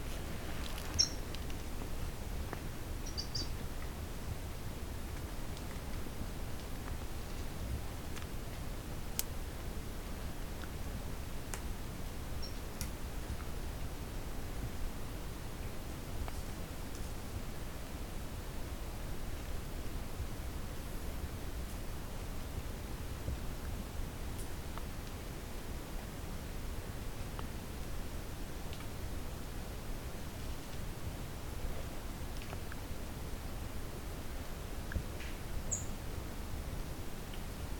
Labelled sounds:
Kolombangara Leaf Warbler (Phylloscopus amoenus)
- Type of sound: call
- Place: Camp 2 (above), Imbu Rano, Kolombangara, New Georgia Group, Western Province, Solomon Islands
- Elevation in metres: 1300
- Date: 2015-10-15 04:30
- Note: Singleton seen in fern undergrowth of stunted montane forest